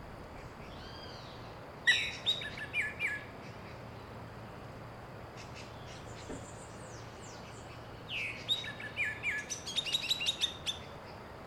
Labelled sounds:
Blue-grey Saltator (Saltator coerulescens)